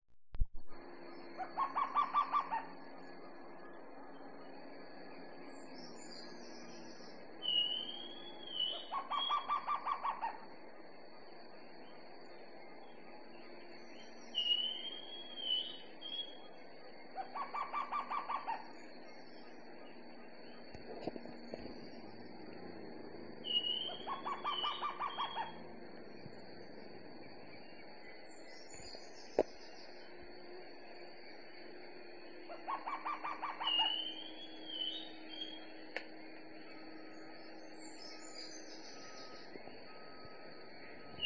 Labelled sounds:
Lattice-tailed Trogon (Trogon clathratus)
- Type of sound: song
- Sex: male
- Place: Fortuna Forest Reserve, Chiriquí, Panama
- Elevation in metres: 1400
- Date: 2009-03-20 08:00